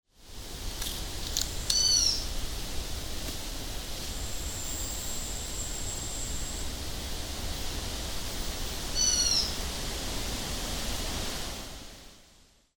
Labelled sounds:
Ruddy Woodcreeper (Dendrocincla homochroa)
- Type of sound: call
- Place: Parque Nacional Rincón de la Vieja, Guanacaste, Costa Rica
- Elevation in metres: 950
- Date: 2013-07-07 10:00